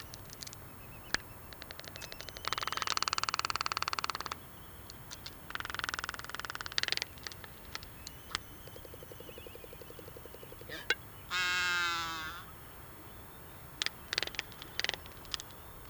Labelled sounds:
Laysan Albatross (Phoebastria immutabilis)
- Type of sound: call